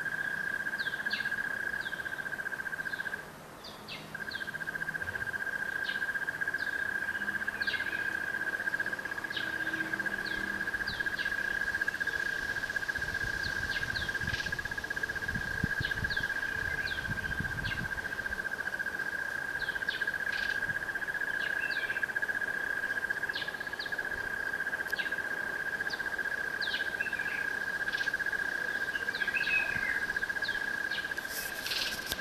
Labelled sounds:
Crested Barbet (Trachyphonus vaillantii)
- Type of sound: song